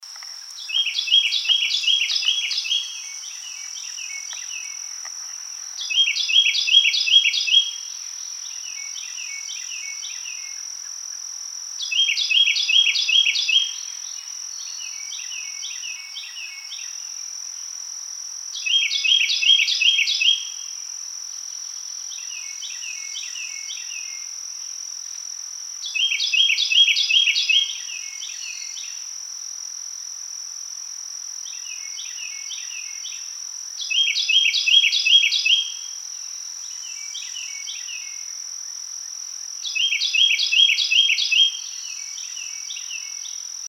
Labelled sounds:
Carolina Wren (Thryothorus ludovicianus)
- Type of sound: song
- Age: adult
- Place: Cardinal P Apartments, Calloway County, Kentucky, United States
- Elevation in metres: 170
- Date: 2018-06-09 06:00